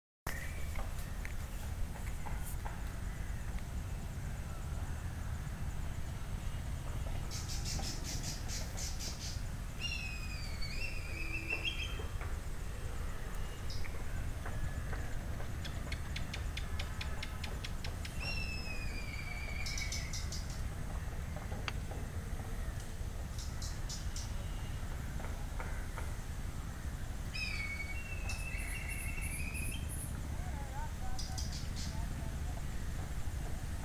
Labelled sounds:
Black Kite (Milvus migrans)
- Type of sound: call
- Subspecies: govinda
- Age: adult
- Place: Conservation Education Centre Of BNHS, Film City, Goregaon East, Mumbai, Maharashtra 400065 India, India
- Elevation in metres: 90
- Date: 2021-02-02 17:30
- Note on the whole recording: Birds seen collecting nesting material